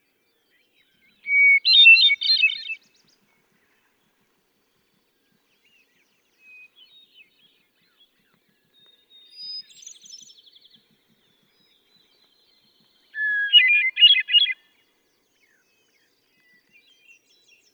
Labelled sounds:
Hermit Thrush (Catharus guttatus)
- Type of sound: song